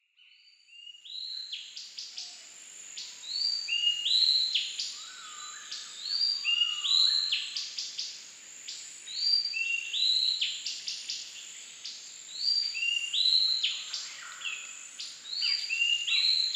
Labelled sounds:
Yellow-breasted Boatbill (Machaerirhynchus flaviventer)
- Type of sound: song
- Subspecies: flaviventer
- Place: Cook's Hut Camping Area, Iron Range National Park, Queensland, Australia
- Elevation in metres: 40
- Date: 2018-08-28 07:00